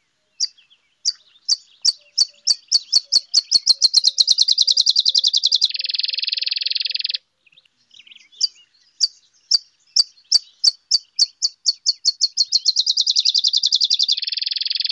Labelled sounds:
Knysna Warbler (Bradypterus sylvaticus)
- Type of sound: call